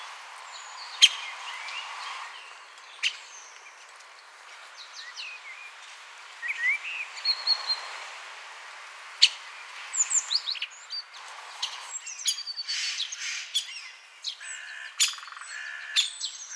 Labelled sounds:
Syrian Woodpecker (Dendrocopos syriacus)
- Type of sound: call
- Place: Okęcie Business Park 01 (near Warszawa), Warszawa, mazowieckie, Poland
- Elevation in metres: 110
- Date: 2019-03-24 07:00